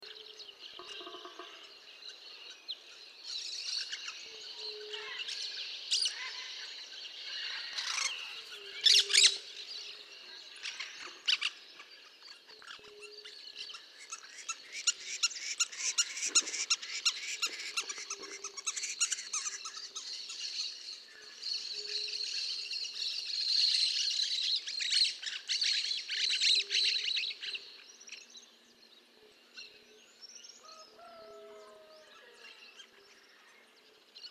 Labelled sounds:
White-fronted Woodpecker (Melanerpes cactorum)
- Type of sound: call, drumming
- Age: adult
- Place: Reserva Paraba Frente Roja (Armonia), Departamento de Cochabamba, Bolivia
- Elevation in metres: 1500
- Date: 2021-11-20 05:50
- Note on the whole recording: drumming on a metal object at the start, twice after 0:44, and again after 1:09 (but loud parakeets then), with excited interaction calls after 0:11